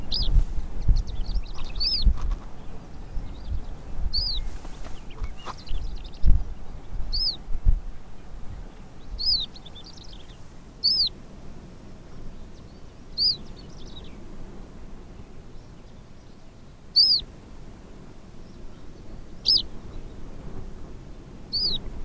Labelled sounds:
Greater Short-toed Lark (Calandrella brachydactyla)
- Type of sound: call
- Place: Sagres, Portugal
- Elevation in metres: 100
- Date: 2010-06-07 19:00